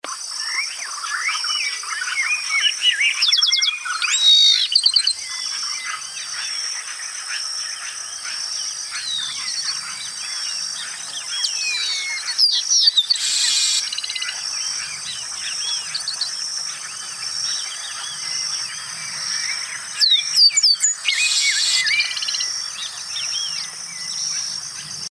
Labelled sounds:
Chestnut-capped Blackbird (Chrysomus ruficapillus)
- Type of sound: song
- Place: Reserva Ecológica de Guapi Açu (REGUA), RJ, Brazil
- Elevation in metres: 30
- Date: 2017-11-08 18:00
- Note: From tall marsh vegetation on edge of wetlands, about 20ft away